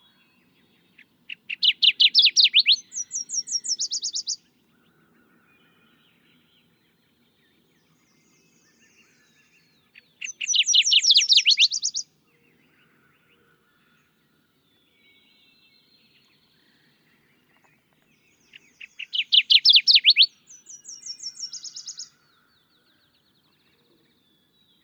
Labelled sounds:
Kirtland's Warbler (Setophaga kirtlandii)
- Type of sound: song